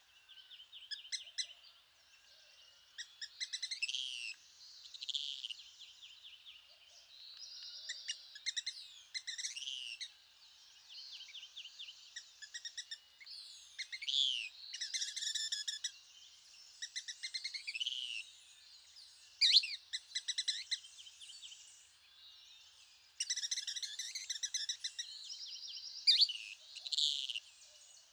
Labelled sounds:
Thick-billed Kingbird (Tyrannus crassirostris)
- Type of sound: call